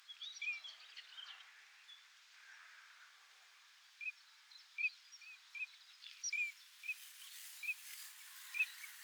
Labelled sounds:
Eurasian Teal (Anas crecca)
- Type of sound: call
- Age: adult
- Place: Arrondissement de Morlaix (near Tréflez), Finistere, Brittany, France
- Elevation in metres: 10
- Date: 2022-04-10 10:30
- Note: Windy